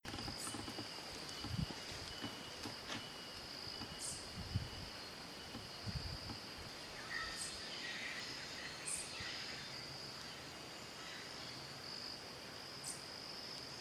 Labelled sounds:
Black-faced Dacnis (Dacnis lineata)
- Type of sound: call
- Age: adult
- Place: FLONA de Carajás, Brazil
- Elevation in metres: 700
- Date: 2023-09-09 10:28
- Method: in the hand